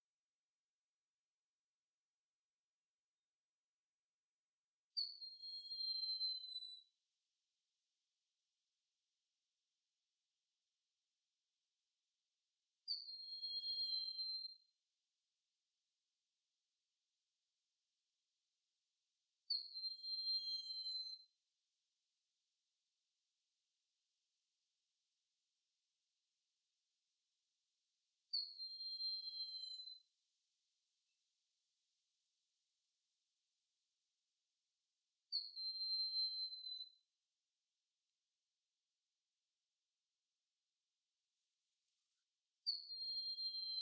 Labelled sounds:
Broad-winged Hawk (Buteo platypterus)
- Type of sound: call